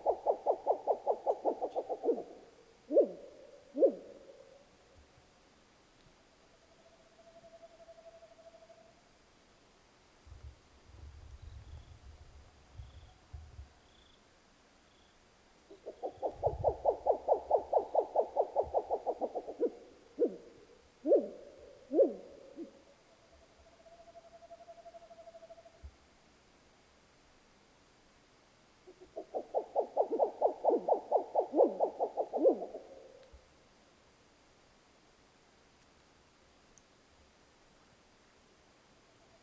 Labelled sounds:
Mottled Owl (Strix virgata)